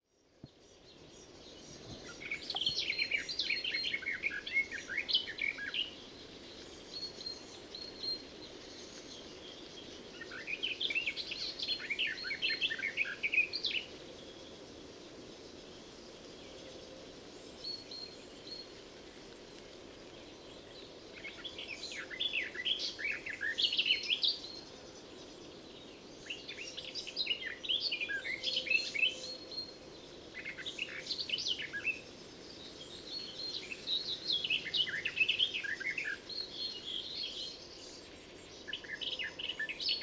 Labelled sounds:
Garden Warbler (Sylvia borin)
- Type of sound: song
- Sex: male
- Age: adult
- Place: Alhagen våtmark, Nynäshamn, Södermanland, Sweden
- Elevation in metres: 20
- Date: 2023-06-03 09:30